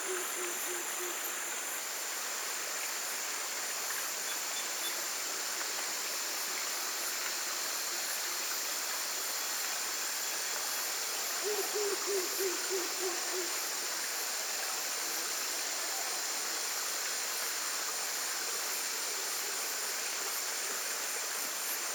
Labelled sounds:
Spectacled Imperial Pigeon (Ducula perspicillata)